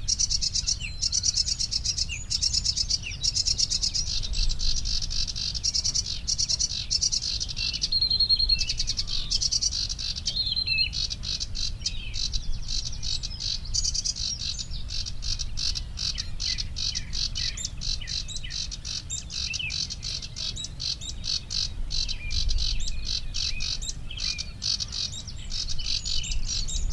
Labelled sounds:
Sedge Warbler (Acrocephalus schoenobaenus)
- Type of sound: song